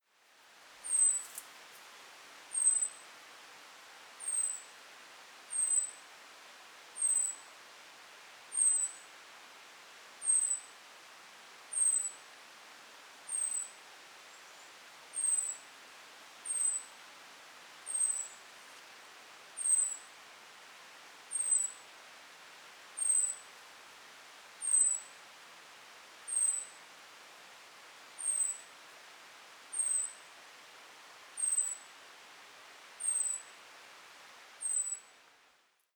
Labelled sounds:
European Robin (Erithacus rubecula)
- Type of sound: call
- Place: Terra de Soneira (near Camariñas), A Coruña, Galicia, Spain
- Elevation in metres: 20
- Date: 2017-07-04 18:00